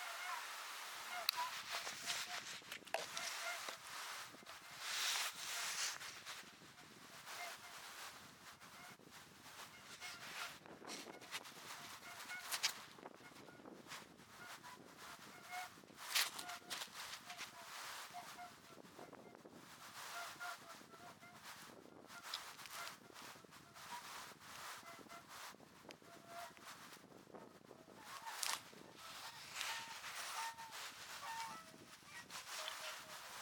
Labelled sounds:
Whooper Swan (Cygnus cygnus)
- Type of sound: flight call